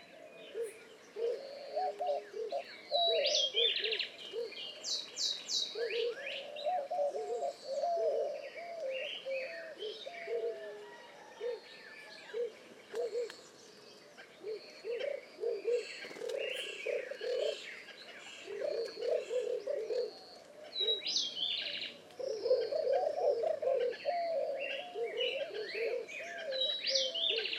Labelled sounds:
Russet-crowned Motmot (Momotus mexicanus)